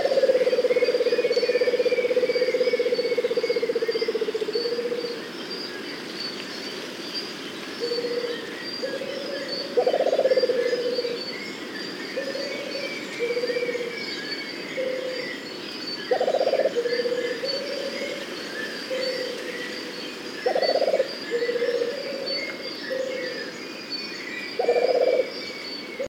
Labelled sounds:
Rufous-capped Motmot (Baryphthengus ruficapillus)
- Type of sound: song